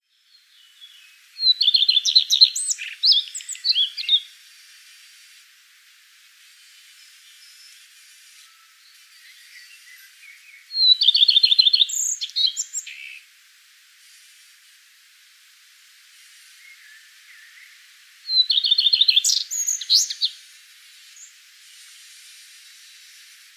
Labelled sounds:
Common Redstart (Phoenicurus phoenicurus)
- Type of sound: song
- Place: Burg Kyffhausen, Kyffhaeuser, Thueringen, Germany
- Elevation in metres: 390
- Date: 2008-05-27
- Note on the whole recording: in a castle ruin with a garden